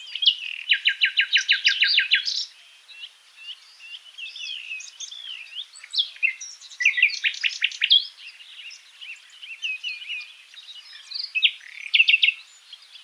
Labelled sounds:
Common Nightingale (Luscinia megarhynchos)
- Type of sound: song